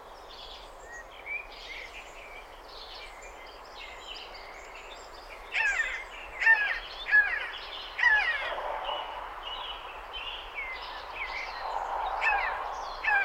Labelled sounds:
Eurasian Jay (Garrulus glandarius)